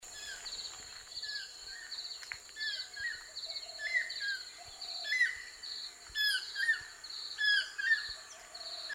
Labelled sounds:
Stork-billed Kingfisher (Pelargopsis capensis)
- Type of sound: flight call
- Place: Pale-Velsao, Goa, India
- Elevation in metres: 10
- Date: 2016-09-15 08:00